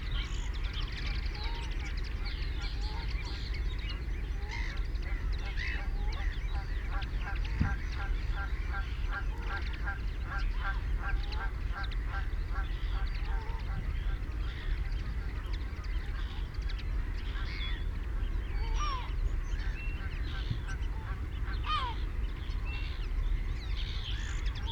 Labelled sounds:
Common Linnet (Linaria cannabina)